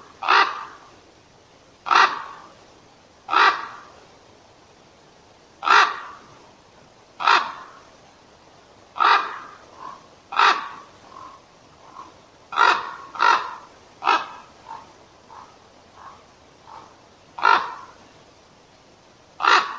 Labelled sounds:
Northern Raven (Corvus corax)
- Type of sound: call